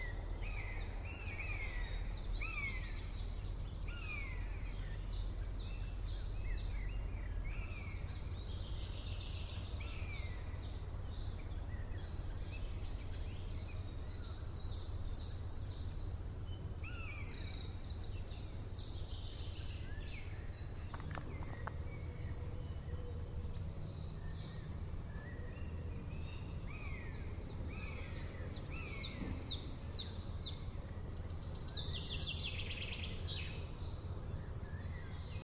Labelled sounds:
Common Buzzard (Buteo buteo)
- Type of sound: flight call